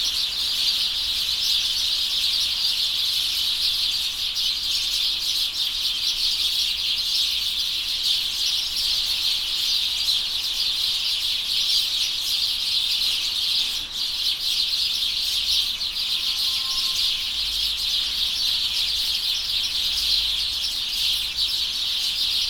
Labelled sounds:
House Sparrow (Passer domesticus)
- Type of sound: call